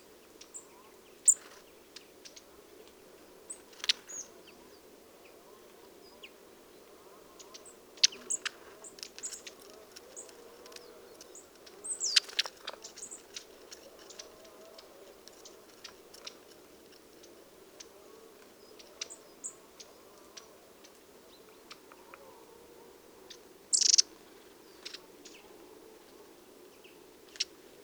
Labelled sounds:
Long-tailed Tit (Aegithalos caudatus)
- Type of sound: call